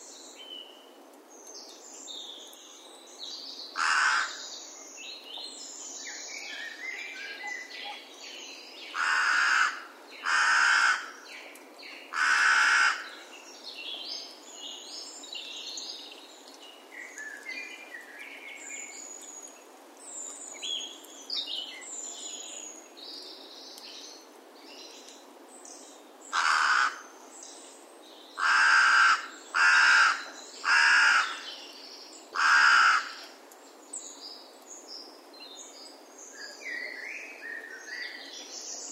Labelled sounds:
Carrion Crow (Corvus corone)
- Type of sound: call